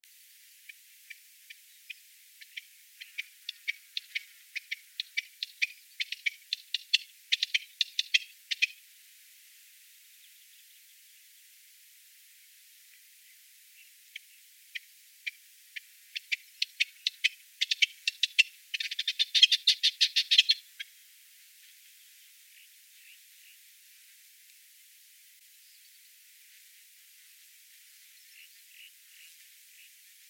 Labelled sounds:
Rock Partridge (Alectoris graeca)
- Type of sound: song
- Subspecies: saxatilis
- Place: Oberwil im Simmental, Niedersimmental District, Canton of Bern, Switzerland
- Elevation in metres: 1900
- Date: 2014-06-08 08:20